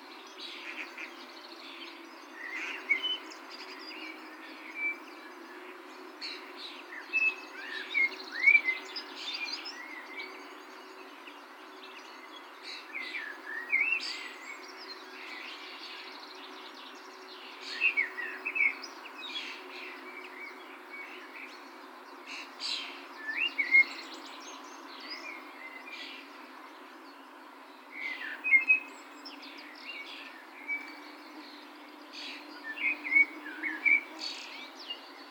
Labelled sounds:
Common Blackbird (Turdus merula)